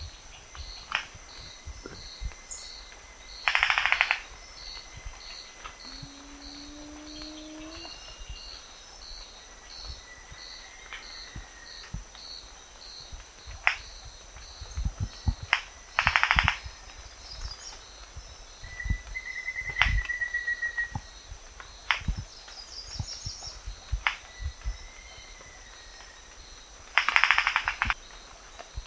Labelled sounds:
Rufous-vented Ground Cuckoo (Neomorphus geoffroyi)
- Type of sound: call, song
- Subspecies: australis
- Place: Sadiri Lodge, La Paz, Bolivia
- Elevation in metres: 900
- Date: 2022-07-12 17:30
- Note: Bill claps and call given by a (seemingly) excited adult, just before dusk. Beautiful scaling on the crown; what a beast!